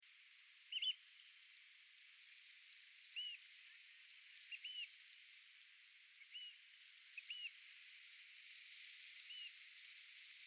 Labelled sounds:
Eurasian Oystercatcher (Haematopus ostralegus)
- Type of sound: call
- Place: Shanghai, Shanghai Shi, Haiwan Town, China
- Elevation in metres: 0
- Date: 2018-04-22 13:00
- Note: flying with calling